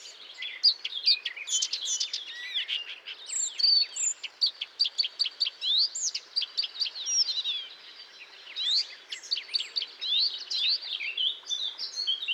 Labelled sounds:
Blyth's Reed Warbler (Acrocephalus dumetorum)
- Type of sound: song